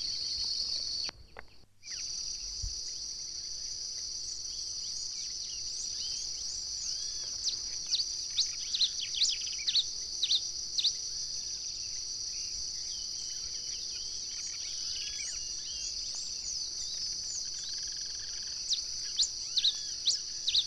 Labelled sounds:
Red Pileated Finch (Coryphospingus cucullatus)
- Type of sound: call